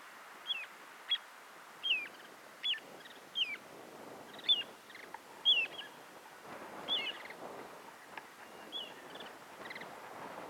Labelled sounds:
Little Ringed Plover (Charadrius dubius)
- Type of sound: call
- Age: adult
- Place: Dahab, South Sinai Governorate, Lagoon and surrounding wasteland, Egypt
- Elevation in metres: 10
- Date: 2024-03-05 17:00